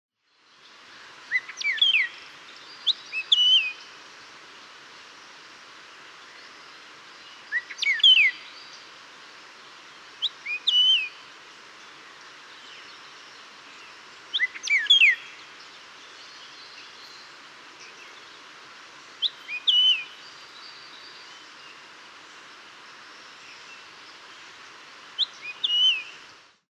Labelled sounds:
Waller's Starling (Onychognathus walleri)
- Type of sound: call
- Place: Magamba forest reserve, Tanga, Tanzania
- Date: 2019-11-01 17:00